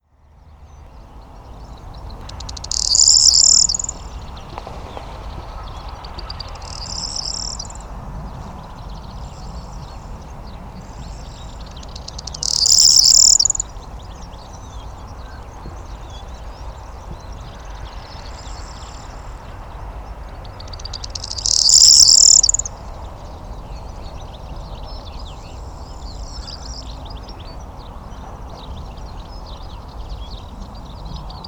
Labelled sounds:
Corn Bunting (Emberiza calandra)
- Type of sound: song
- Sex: male
- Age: adult
- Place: Castrovillari, Province of Cosenza, Calabria, Italy
- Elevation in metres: 480
- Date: 2022-05-04 16:26